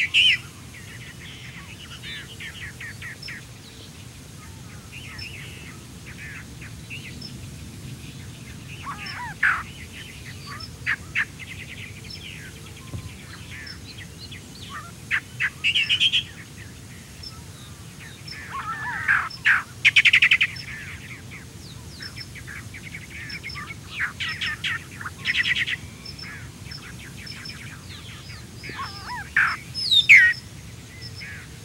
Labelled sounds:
Long-tailed Mockingbird (Mimus longicaudatus)
- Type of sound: song